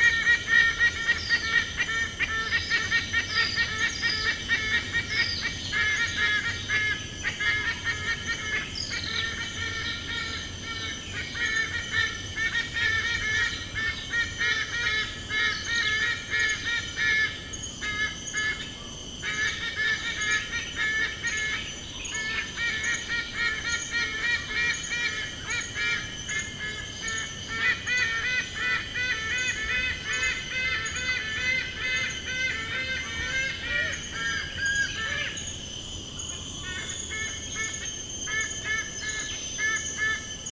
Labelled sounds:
White-bellied Sea Eagle (Haliaeetus leucogaster)
- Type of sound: call